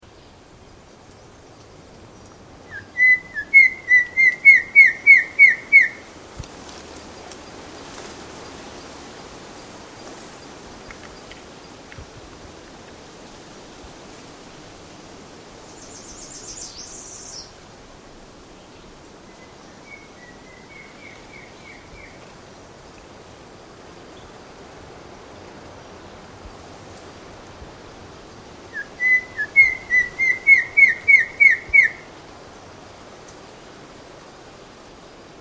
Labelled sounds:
White-browed Antpitta (Hylopezus ochroleucus)
- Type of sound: song
- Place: Araripe National Forest, Crato, Ceará State, Brazil
- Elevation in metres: 900
- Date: 2012-01-26 08:00